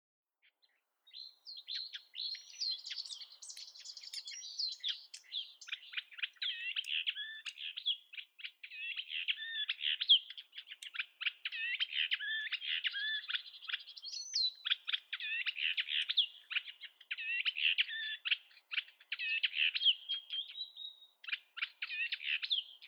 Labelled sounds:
Blyth's Reed Warbler (Acrocephalus dumetorum)
- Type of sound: song
- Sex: male
- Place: Fet, Akershus, Norway
- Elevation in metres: 150
- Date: 2014-06-25 00:14
- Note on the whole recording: Same bird as XC192131,XC184501,XC183650,XC183647,XC183638,XC183626